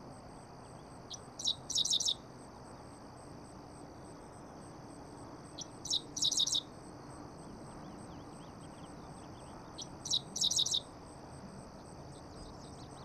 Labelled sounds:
Dickcissel (Spiza americana)
- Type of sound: song